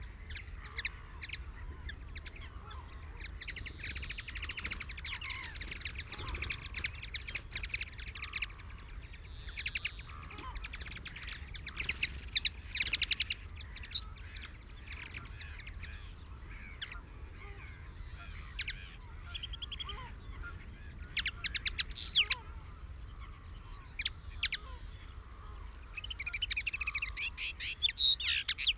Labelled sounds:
Common Linnet (Linaria cannabina)
- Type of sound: call, flight call, song
- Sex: female, male
- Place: Suffolk Coastal District, Suffolk, England, United Kingdom
- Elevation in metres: 0
- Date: 2004-04-29 08:55
- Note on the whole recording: Linnet song and calls ... RSPB Havergate Island ... not filtered ... parabolic ... linnet nesting colony in gorse bushes on shingle bank ... time edited